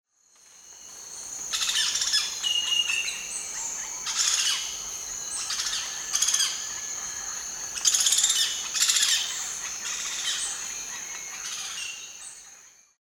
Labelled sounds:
Cinnamon Woodpecker (Celeus loricatus)
- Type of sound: call
- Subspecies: loricatus
- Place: Esmeraldas: Playa de Oro, foothill zone ca. 7 km E of village, Río Santiago, Ecuador
- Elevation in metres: 160
- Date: 1997-05-05
- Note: Moore et al. 2013: Bird Sounds of Ecuador DVD 2 pairs. Edited